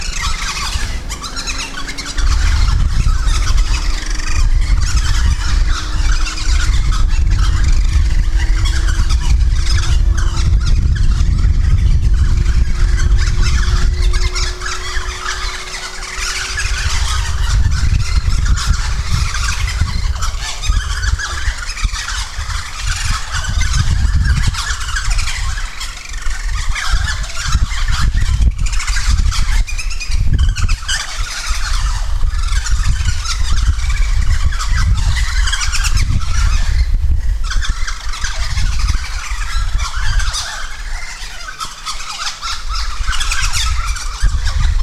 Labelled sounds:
White-necked Crow (Corvus leucognaphalus)
- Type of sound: song
- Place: Palm grove just east of Duverge, Dominican Republic
- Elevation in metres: -10
- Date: 2013-11-03 13:10
- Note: These are the sounds of a group of about 30 white-necked crows that were right next to a major road. The location was roughly 1-2 km east of Duverge. The birds were calling naturally in a palm grove that straddled the north and south sides of the highway. Photos. Equipment: Olympus LS-10. No external microphone. Modifications to the file: cropped at the end